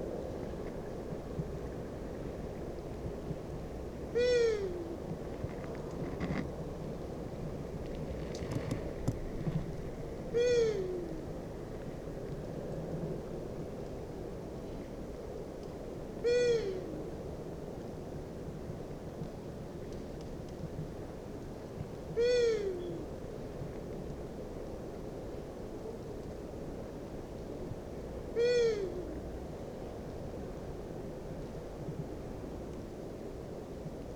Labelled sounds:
Long-eared Owl (Asio otus)
- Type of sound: song